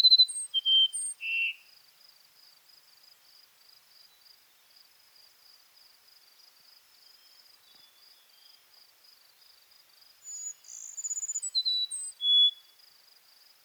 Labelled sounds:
Cassin's Sparrow (Peucaea cassinii)
- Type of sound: song